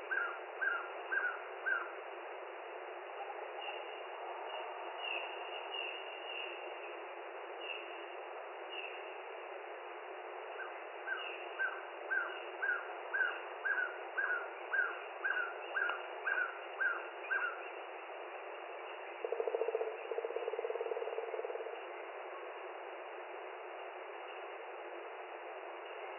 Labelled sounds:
Amazonian Trogon (Trogon ramonianus)
- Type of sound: song